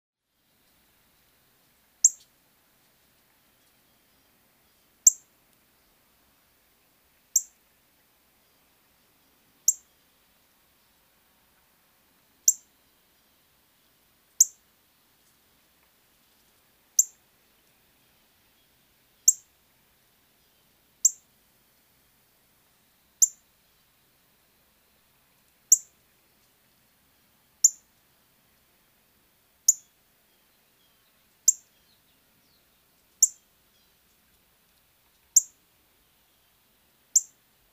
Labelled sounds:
Northern Cardinal (Cardinalis cardinalis)
- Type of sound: call
- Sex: male
- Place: Jetty Park, Port Canaveral, Florida, United States
- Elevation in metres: 0
- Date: 2018-09-11 07:56